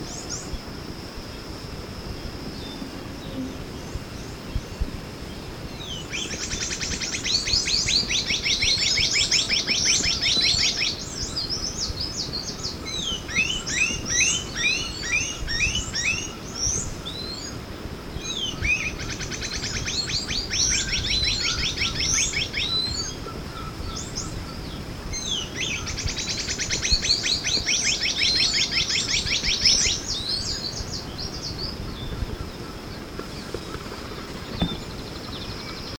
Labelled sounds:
Hooded Mountain Tanager (Buthraupis montana)
- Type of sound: loudsong